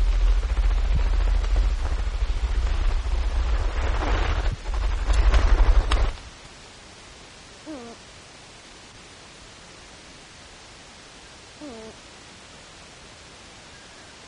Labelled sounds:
Spruce Grouse (Canachites canadensis)